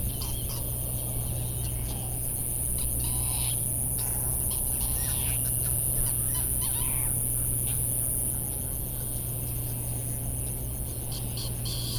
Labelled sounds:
Bonin Petrel (Pterodroma hypoleuca)